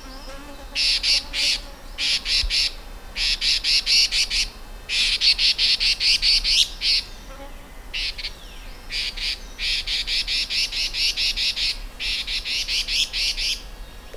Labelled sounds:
Steere's Liocichla (Liocichla steerii)
- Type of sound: alarm call